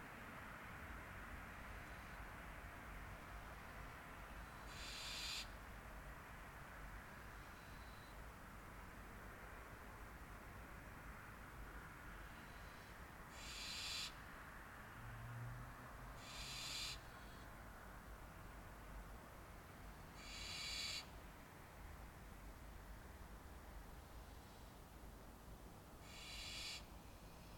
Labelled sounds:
Western Barn Owl (Tyto alba)